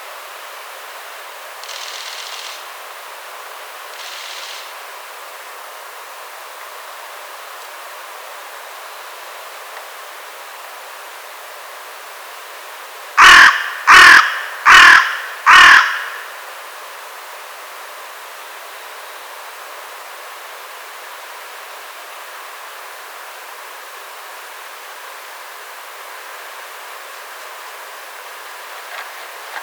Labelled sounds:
Carrion Crow (Corvus corone)
- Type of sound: call